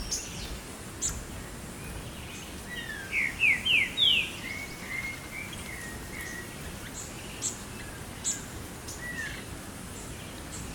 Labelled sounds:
Green-winged Saltator (Saltator similis)
- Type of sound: call, song
- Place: PP Urugua-i, Misiones, Argentina
- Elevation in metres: 320
- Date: 2018-11-30 10:30